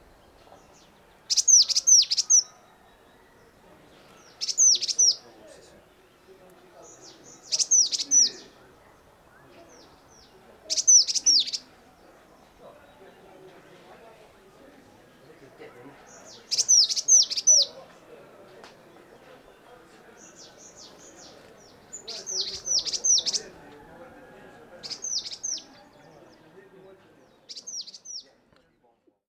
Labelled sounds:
African Blue Tit (Cyanistes teneriffae)
- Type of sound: song